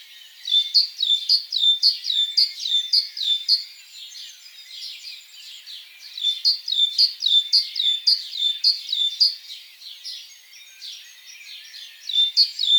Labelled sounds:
Great Tit (Parus major)
- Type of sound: song